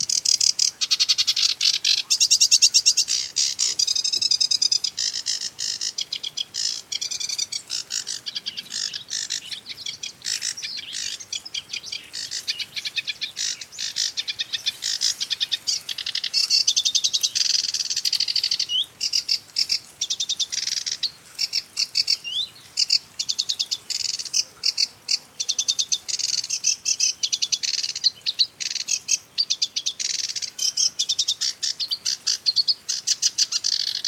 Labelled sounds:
Sedge Warbler (Acrocephalus schoenobaenus)
- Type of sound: song
- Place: Arrondissement de Montmorillon (near Saulgé), Vienne, Nouvelle-Aquitaine, France
- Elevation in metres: 130
- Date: 2021-04-22 11:00
- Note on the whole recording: Bank of a pond with reed bed